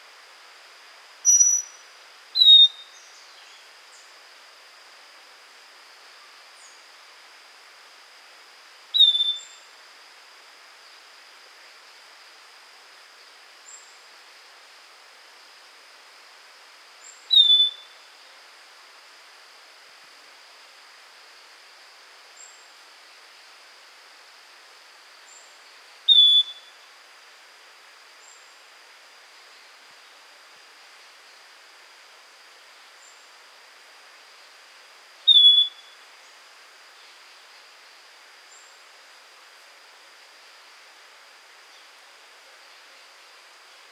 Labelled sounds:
Southern Nightingale-Wren (Microcerculus marginatus)
- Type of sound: song
- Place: Manaure, Cesar, Colombia
- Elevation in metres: 1100
- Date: 2018-12-09 07:00